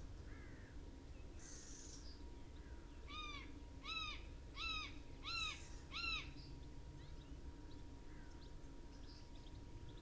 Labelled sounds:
Common Buzzard (Buteo buteo)
- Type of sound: call